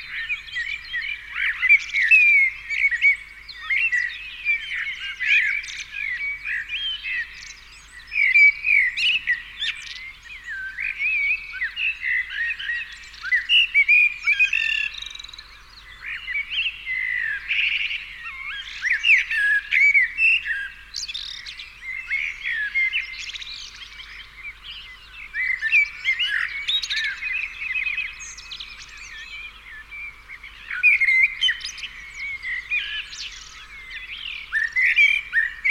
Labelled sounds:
Common Blackbird (Turdus merula)
- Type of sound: song